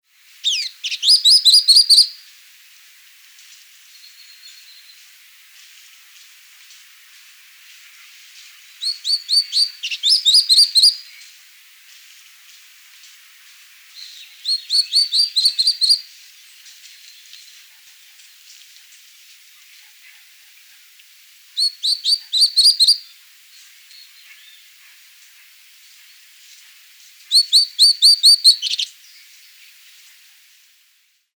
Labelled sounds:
Masked Gnatcatcher (Polioptila dumicola)
- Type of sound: song
- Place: Lobos, Buenos Aires, Argentina
- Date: 1979-10-13